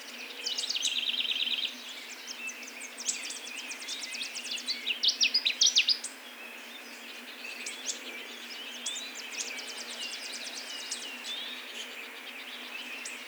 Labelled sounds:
Connecticut Warbler (Oporornis agilis)